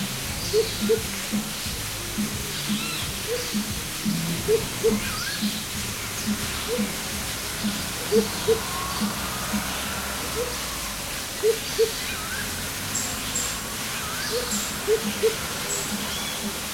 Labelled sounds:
Lesson's Motmot (Momotus lessonii)